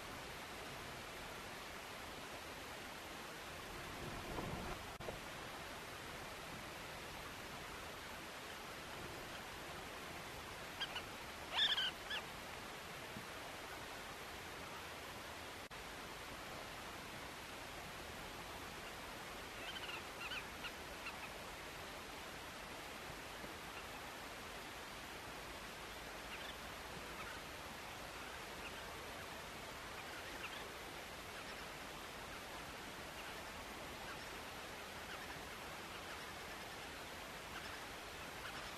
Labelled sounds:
Collared Pratincole (Glareola pratincola)